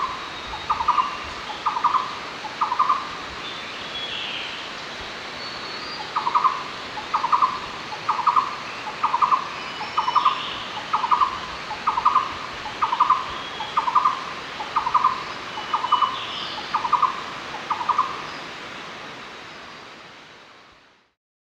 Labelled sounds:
Black-browed Barbet (Psilopogon oorti)
- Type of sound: song